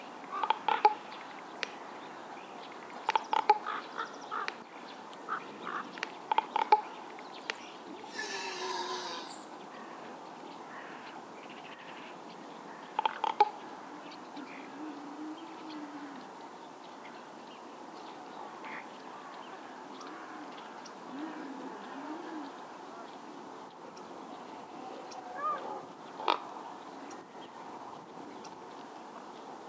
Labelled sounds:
Northern Raven (Corvus corax)
- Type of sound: call
- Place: Rankweil (near Meiningen), Feldkirch, Vorarlberg, Austria
- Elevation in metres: 420
- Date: 2021-03-07 08:55
- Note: two birds on a tree, sitting close together